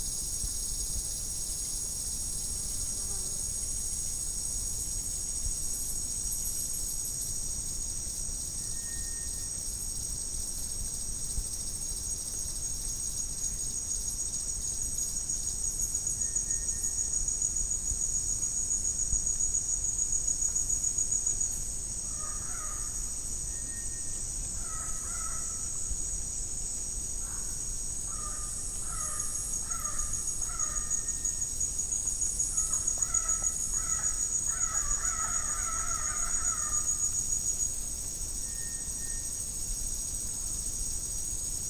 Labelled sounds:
Cinereous Tinamou (Crypturellus cinereus)
- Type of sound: song